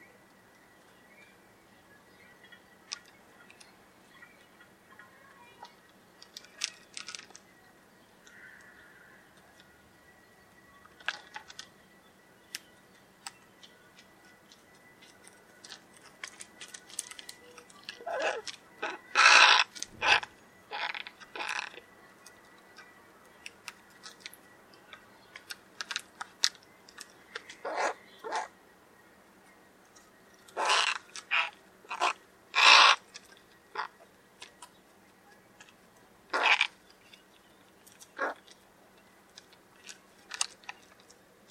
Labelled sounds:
Hooded Crow (Corvus cornix)
- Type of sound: subsong